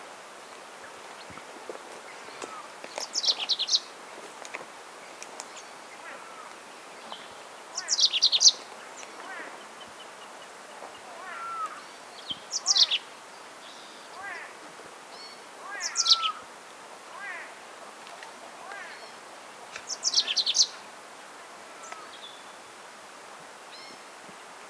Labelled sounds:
White-bellied Canary (Crithagra dorsostriata)
- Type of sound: song
- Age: adult
- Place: Mpala Research Centre Campsite, Laikipia County, Kenya
- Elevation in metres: 1700
- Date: 2022-08-19 10:00